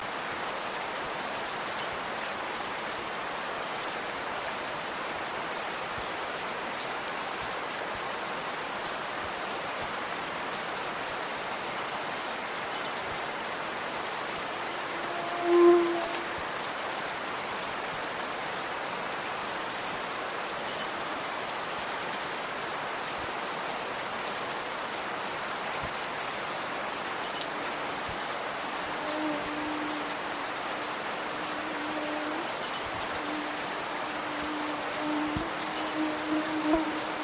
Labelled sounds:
Stripe-throated Hermit (Phaethornis striigularis)
- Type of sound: song
- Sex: female, male
- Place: Estación Biológica UCA. Jinotega, Nicaragua
- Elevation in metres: 1200
- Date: 2015-11-22 07:30